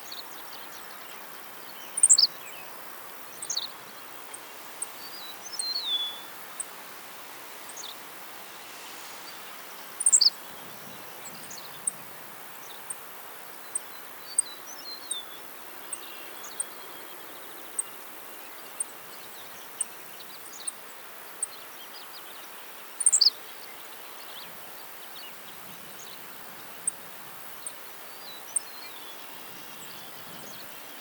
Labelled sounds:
Henslow's Sparrow (Centronyx henslowii)